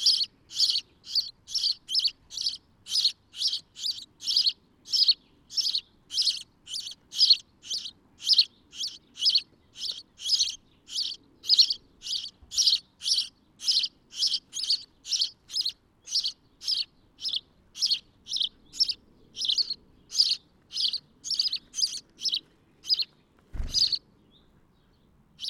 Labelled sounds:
House Sparrow (Passer domesticus)
- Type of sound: begging call